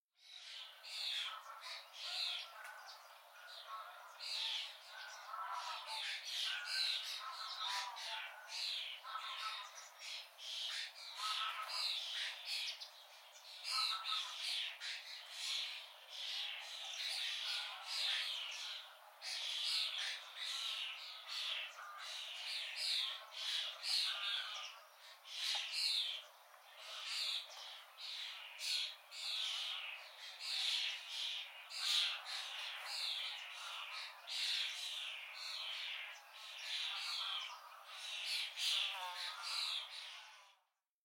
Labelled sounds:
Common Starling (Sturnus vulgaris)
- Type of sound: call
- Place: Pinneberg (near Haseldorf), Schleswig-Holstein, Germany
- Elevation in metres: 0
- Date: 2016-05-30 13:00